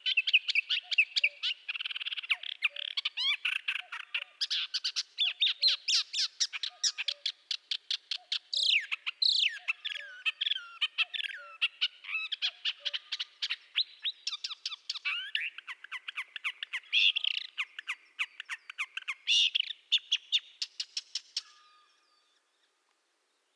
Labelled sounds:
Thick-billed Warbler (Arundinax aedon)
- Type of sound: song